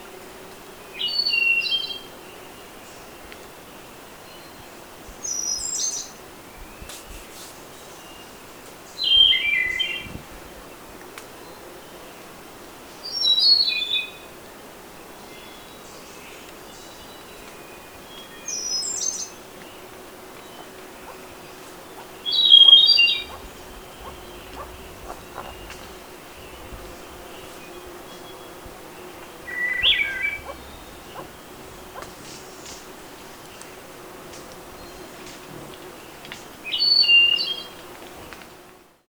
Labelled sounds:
Ruddy-capped Nightingale-Thrush (Catharus frantzii)
- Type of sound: song